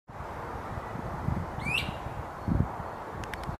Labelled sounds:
Great Crested Flycatcher (Myiarchus crinitus)
- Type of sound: call
- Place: Winnipeg, Division No. 11, Manitoba, Canada
- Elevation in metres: 220
- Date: 2017-05-24 13:30